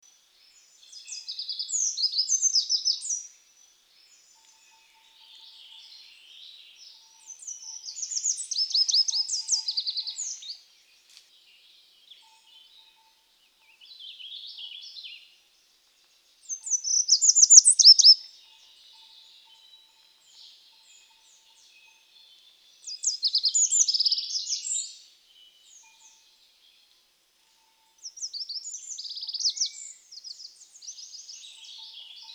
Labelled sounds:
Red Warbler (Cardellina rubra)
- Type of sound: song
- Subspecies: melanauris
- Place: Reserva Chara Pinta, Sinaloa, Mexico
- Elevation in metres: 2200
- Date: 2015-06-03 07:50
- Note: natural vocalization; songs from a bird moving at mid-height through tall, fairly humid pine-oak woodland